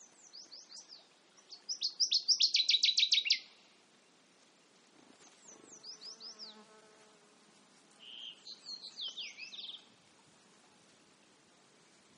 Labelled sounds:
Northern Waterthrush (Parkesia noveboracensis)
- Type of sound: song